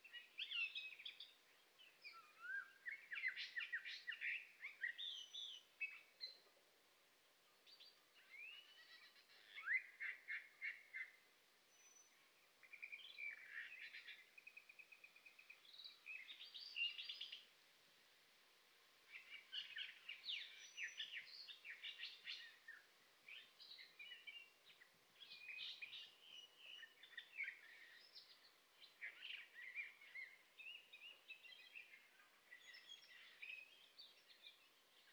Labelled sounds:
Chinese Blackbird (Turdus mandarinus)
- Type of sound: song